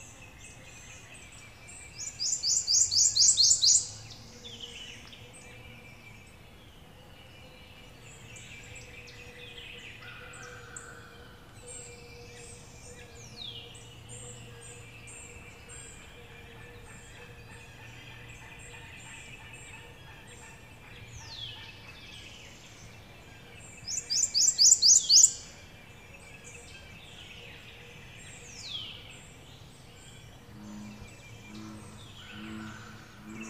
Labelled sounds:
Prothonotary Warbler (Protonotaria citrea)
- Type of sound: song
- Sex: male
- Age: adult
- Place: Wheeler National Wildlife Refuge, Morgan County, Alabama, United States
- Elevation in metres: 170
- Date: 2020-04-06 11:00
- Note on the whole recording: Singing male about 10 feet above ground in a hardwood tree located in a low mature forest. Bird was about 20 feet from recordist